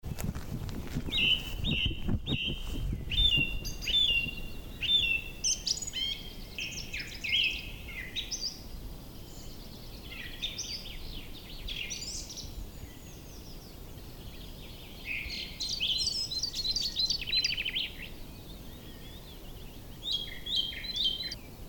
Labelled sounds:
Song Thrush (Turdus philomelos)
- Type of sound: song
- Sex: male
- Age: adult
- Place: Ullstämmasjön, Sweden
- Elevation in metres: 0
- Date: 2020-05-29 12:00